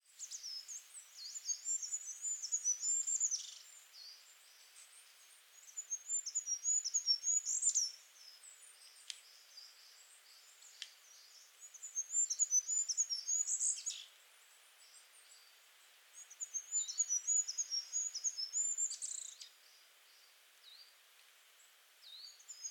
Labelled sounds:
Goldcrest (Regulus regulus)
- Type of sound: song
- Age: adult
- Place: Stolowe Mts. National Park, kłodzki, Województwo dolnośląskie, Poland
- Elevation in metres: 700
- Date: 2023-03-15 10:15